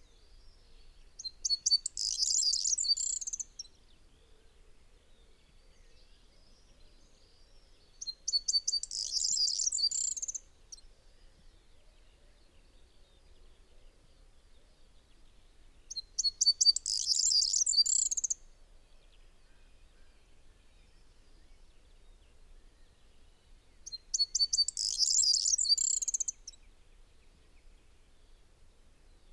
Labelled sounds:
Corn Bunting (Emberiza calandra)
- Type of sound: song